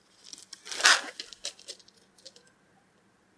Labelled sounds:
Hooded Crow (Corvus cornix)
- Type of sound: subsong
- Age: juvenile
- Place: Berlin-Kreuzberg, Germany
- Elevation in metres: 40
- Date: 2022-08-11 08:54
- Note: Foraging juvenile Hooded crow (Corvus cornix) grunts. Urban enviroment with maple, poplar, basswood and plane trees, and also some bushes and lawns. Feeding place covered with gravel. 22°C, light wind e, clear sky. WS853. Gain: 2 dB; NR: -9 dB; LPF: No; HPF: No. Bird ID verified by automatic wildlife camera